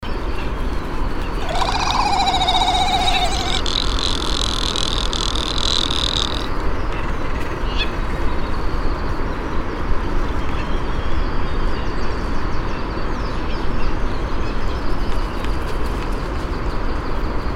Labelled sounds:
Great Frigatebird (Fregata minor)
- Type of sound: call, flight call
- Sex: female, male
- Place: Sand Island Midway Atoll, United States
- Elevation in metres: 10
- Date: 2012-03-15 12:58
- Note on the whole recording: Great frigate bird soundscape ... parabolic ... very windy